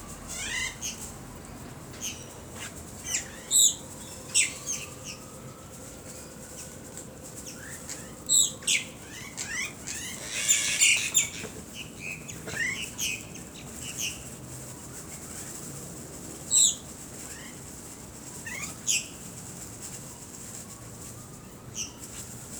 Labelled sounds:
Common Myna (Acridotheres tristis)
- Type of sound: song